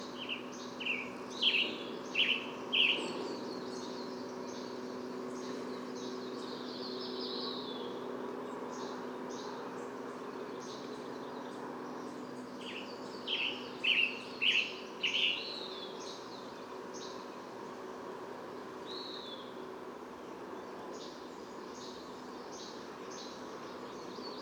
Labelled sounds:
Western Tanager (Piranga ludoviciana)
- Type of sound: song
- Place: LC Gunn Park, Canada
- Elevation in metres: 600
- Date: 2022-06-30 08:00